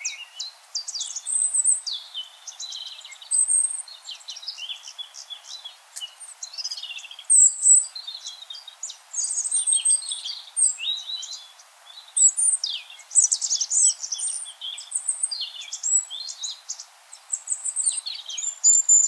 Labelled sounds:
European Robin (Erithacus rubecula)